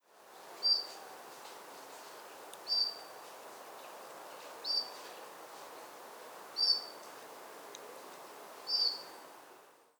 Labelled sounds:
Dunnock (Prunella modularis)
- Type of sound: call
- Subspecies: obscura
- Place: Naharkhoran trail, Gorgan, Golestan Province, Iran
- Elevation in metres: 650
- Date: 2019-11-22 10:20
- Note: Same bird as XC512728 and XC512734. High-pass filtered (2000Hz, 6dB)